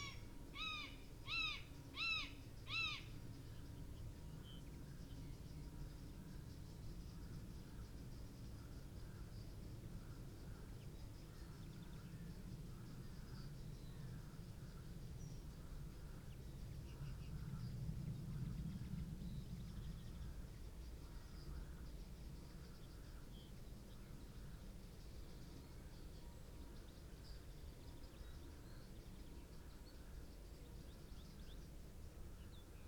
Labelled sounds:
Common Buzzard (Buteo buteo)
- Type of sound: call